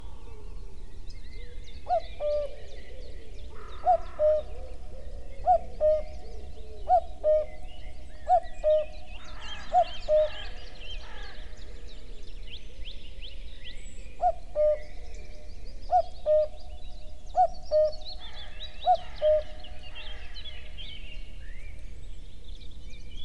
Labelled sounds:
Common Cuckoo (Cuculus canorus)
- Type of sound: song
- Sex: male
- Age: adult
- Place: Bishops Wood, near Chipnall, Shropshire/Staffordshire, England, United Kingdom
- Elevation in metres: 140
- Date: 2021-04-30 08:00